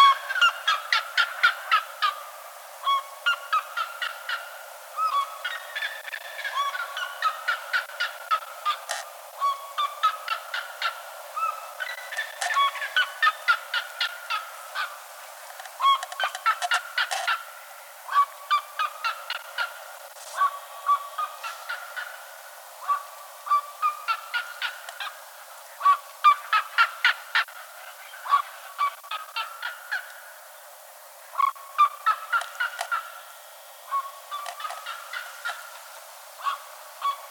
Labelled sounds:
Black-legged Seriema (Chunga burmeisteri)
- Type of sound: song